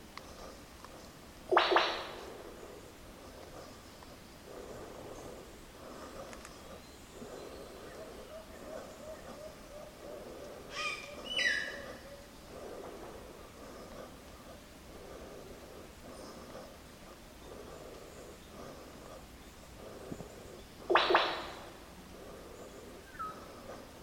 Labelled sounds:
Black Sicklebill (Epimachus fastosus)
- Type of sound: call
- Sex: male
- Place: Rondon Ridge, Mount Hagen, Dei District, Western Highlands Province, Papua New Guinea
- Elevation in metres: 2300
- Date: 2016-07-31 07:30
- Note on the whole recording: Male calling from song post atop Mt Rondon at 2300 m, with Brown Sicklebill also present there. A quiet drumming sound was also audible but not taped, and a nasal "eyow" call that may have been from a female bird. Note how different this call is from the nominate in West Papua